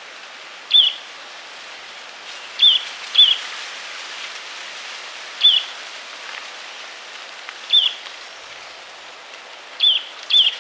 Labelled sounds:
Hill Prinia (Prinia superciliaris)
- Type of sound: song